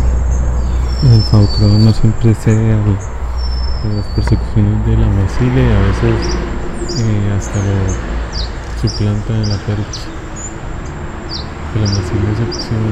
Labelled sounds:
Scaly-breasted Hummingbird (Phaeochroa cuvierii)
- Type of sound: song